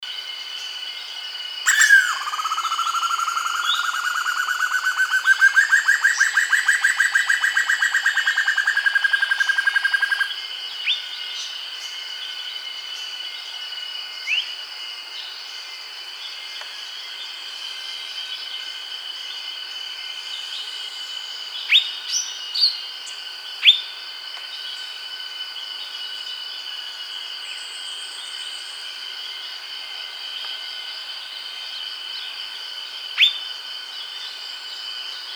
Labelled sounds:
Banded Broadbill (Eurylaimus javanicus)
- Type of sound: song
- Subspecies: brookei
- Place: Kubah National Park, nr Park HQ, Sarawak, Malaysia
- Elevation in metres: 180
- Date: 2014-02-16 06:50